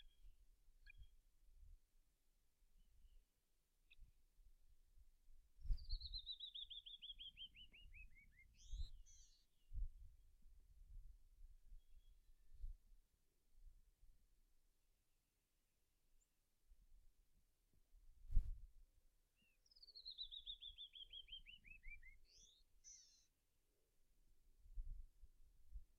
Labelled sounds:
Canyon Wren (Catherpes mexicanus)
- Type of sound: song